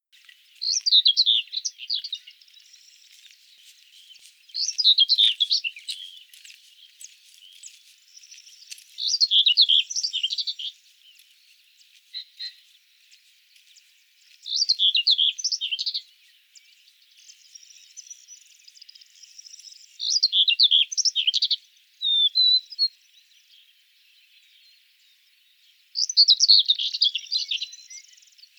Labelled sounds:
European Stonechat (Saxicola rubicola)
- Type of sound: song
- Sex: male
- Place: Grosseto, Provincia di Grosseto, Toscana, Italy
- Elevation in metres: 0
- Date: 2015-05-20 07:00